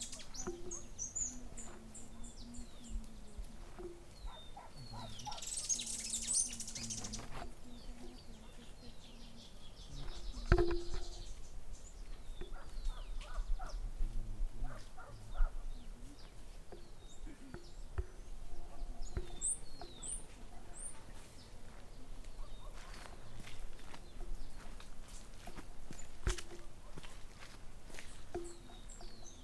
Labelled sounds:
Superciliaried Hemispingus (Thlypopsis superciliaris)
- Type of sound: song